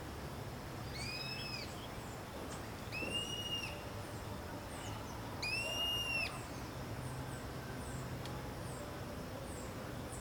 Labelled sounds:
Rusty-margined Flycatcher (Myiozetetes cayanensis)
- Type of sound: song